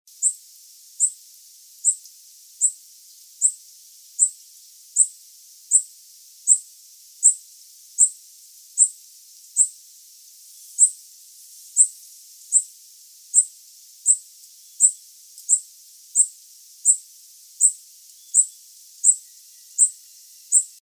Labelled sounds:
Common Smoky Honeyeater (Melipotes fumigatus)
- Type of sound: call
- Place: Baliem Valley, Indonesia
- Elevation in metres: 3400
- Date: 2009-07-27